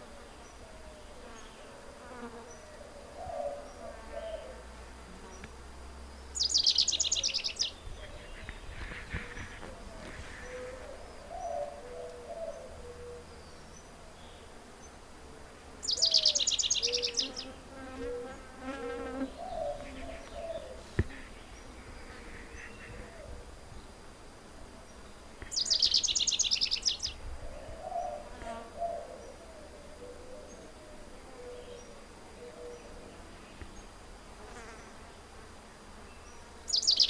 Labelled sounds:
Rufous-crowned Sparrow (Aimophila ruficeps)
- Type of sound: song